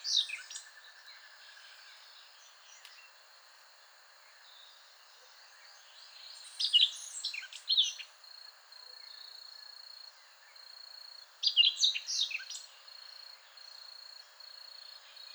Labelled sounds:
Orange-billed Nightingale-Thrush (Catharus aurantiirostris)
- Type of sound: song